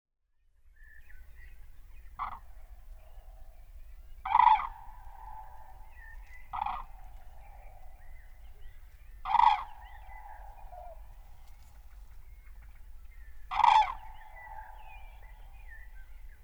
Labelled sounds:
Common Crane (Grus grus)
- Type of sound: call, song
- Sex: female, male
- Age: adult
- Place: Gmina Kampinos (near Kampinos), warszawski zachodni, mazowieckie, Poland
- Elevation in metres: 90
- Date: 2020-04-12 19:00